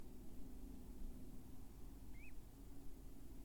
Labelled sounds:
Common Ringed Plover (Charadrius hiaticula)
- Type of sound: call, flight call, nocturnal flight call
- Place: Flamborough, East Riding of Yorkshire, England, United Kingdom
- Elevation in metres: 50
- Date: 2021-05-30 22:42